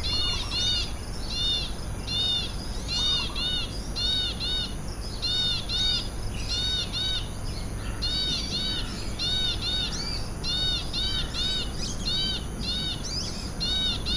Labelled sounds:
Yellow-bellied Prinia (Prinia flaviventris)
- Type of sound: call